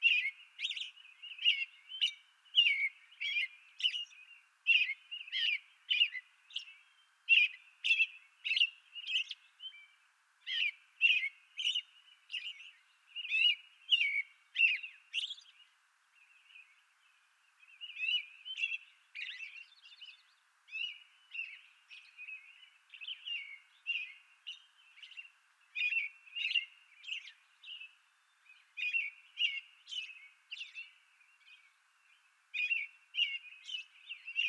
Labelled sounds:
American Robin (Turdus migratorius)
- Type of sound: dawn song